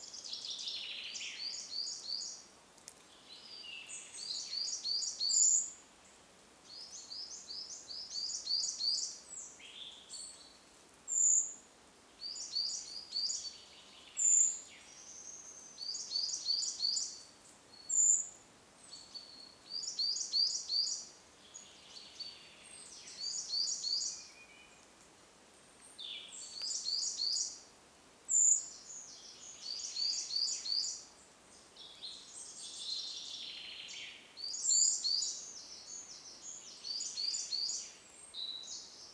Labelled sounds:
Eurasian Treecreeper (Certhia familiaris)
- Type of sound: call